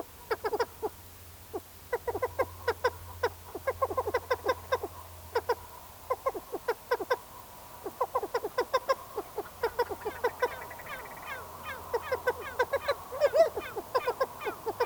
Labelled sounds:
Willow Ptarmigan (Lagopus lagopus)
- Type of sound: call